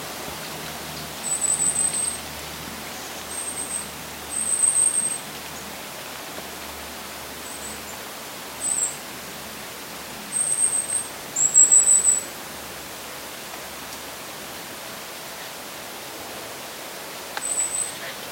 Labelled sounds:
Common Firecrest (Regulus ignicapilla)
- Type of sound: call
- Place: Castricum, Castricum, Noord-Holland, Netherlands
- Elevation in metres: 20
- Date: 2017-09-03 13:10